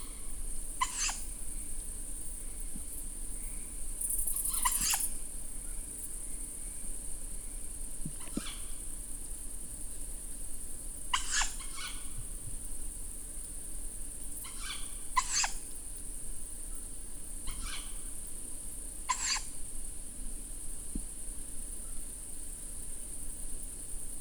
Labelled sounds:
Tawny Owl (Strix aluco)
- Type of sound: call